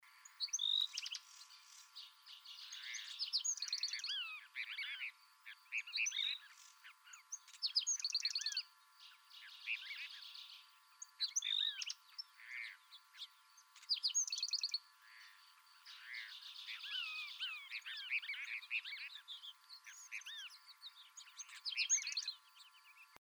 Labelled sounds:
Black-throated Sparrow (Amphispiza bilineata)
- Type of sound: song
- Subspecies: deserticola
- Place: Portal, Arizona, United States
- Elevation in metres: 1400
- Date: 2012-07-04 10:31